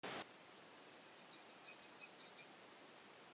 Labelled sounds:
Lesser Spotted Woodpecker (Dryobates minor)
- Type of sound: song
- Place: Siebentischwald, Augsburg, Bavarian Swabia, Bavaria, Germany
- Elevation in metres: 500
- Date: 2017-11-09 08:30